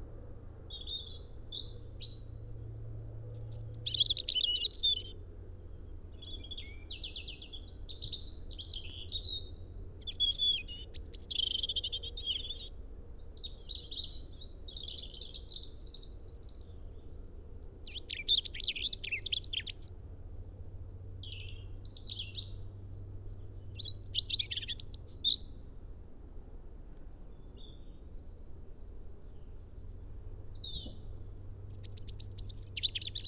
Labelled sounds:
European Robin (Erithacus rubecula)
- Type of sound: song